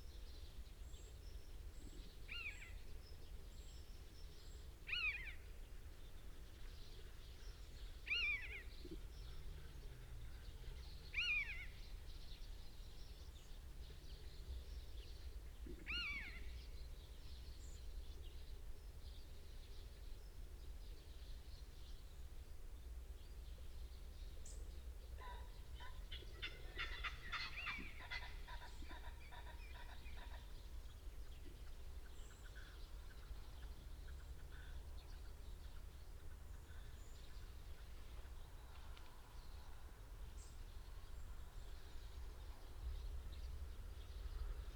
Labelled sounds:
Common Buzzard (Buteo buteo)